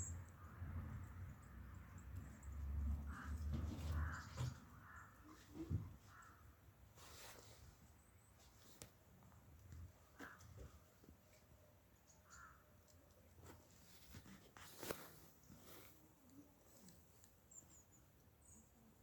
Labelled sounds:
Rook (Corvus frugilegus)